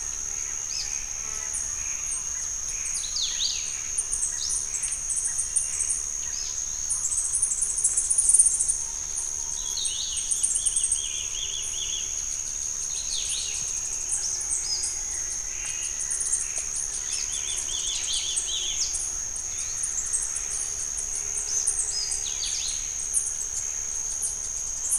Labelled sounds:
Turquoise Tanager (Tangara mexicana)